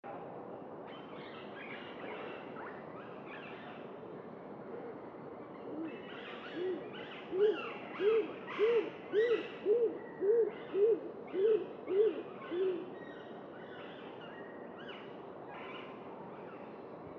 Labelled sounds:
Stock Dove (Columba oenas)
- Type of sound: song
- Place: Köln, Schlosspark Stammheim, Germany
- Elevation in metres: 50
- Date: 2020-07-09 20:58
- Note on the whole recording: Calling out of huge Platanus. Sharing nesting site with Psittacula eupatoria. Recording lowpass-filtered